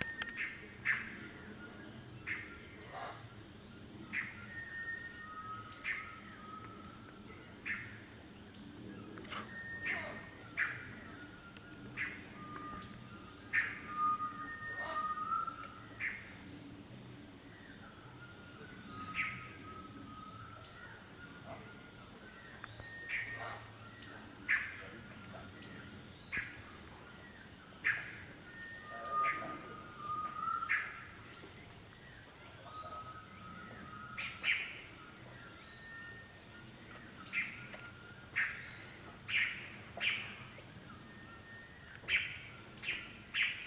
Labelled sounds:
Red-rumped Cacique (Cacicus haemorrhous)
- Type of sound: alarm call